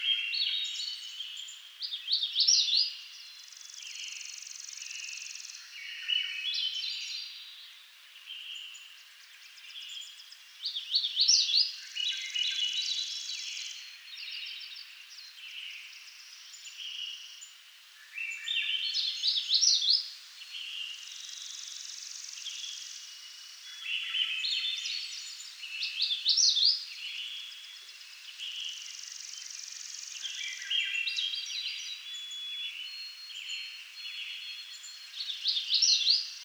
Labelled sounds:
Magnolia Warbler (Setophaga magnolia)
- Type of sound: song